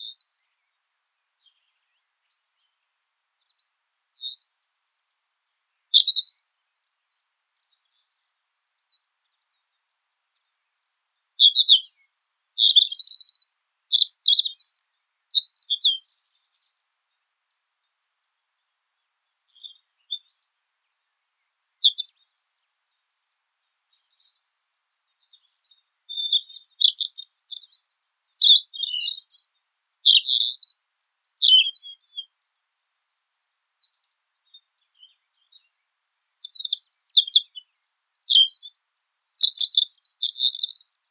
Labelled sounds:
European Robin (Erithacus rubecula)
- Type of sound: song